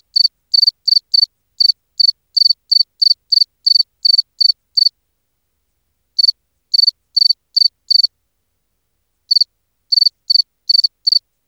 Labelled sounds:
Two-spotted Cricket (Gryllus bimaculatus)
- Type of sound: calling song